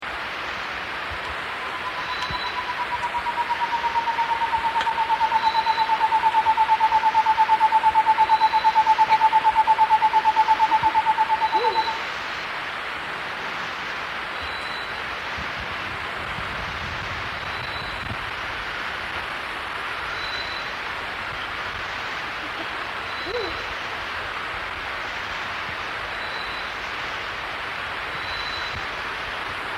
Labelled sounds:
Rufescent Screech Owl (Megascops ingens)
- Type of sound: song
- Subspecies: ingens
- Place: Serranías Beu & Chepete, Pilón Lajas Biosphere R., La Paz, Bolivia
- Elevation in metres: 750
- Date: 1998-09-11 5:37
- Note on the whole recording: Dull brown small Otus with slight supercilium. Seemed like a very dull bird. At 1200 m. LNS # 79062